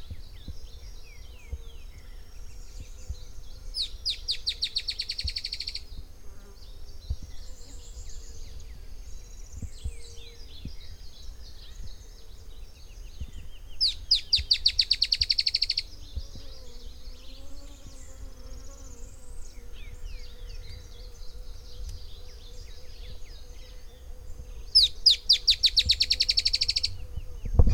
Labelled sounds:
Dusky-tailed Antbird (Drymophila malura)
- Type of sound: song